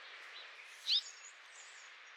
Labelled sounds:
Common Rosefinch (Carpodacus erythrinus)
- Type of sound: flight call
- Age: juvenile
- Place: Île-de-Sein, Finistère, Bretagne, France
- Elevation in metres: 0
- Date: 2021-09-30 10:00